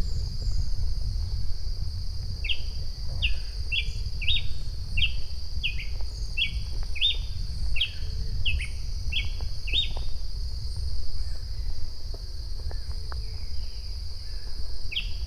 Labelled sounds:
Ruby-crowned Tanager (Tachyphonus coronatus)
- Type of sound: song